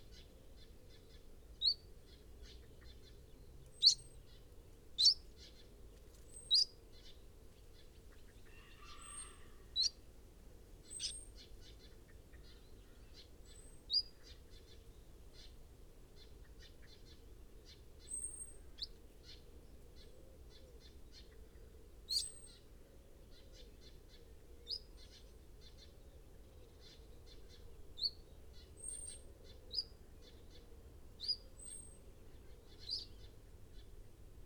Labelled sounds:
Common Chiffchaff (Phylloscopus collybita)
- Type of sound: call